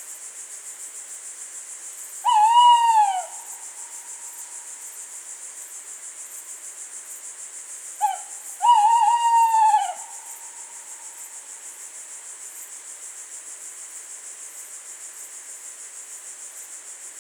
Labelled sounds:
Tawny Owl (Strix aluco)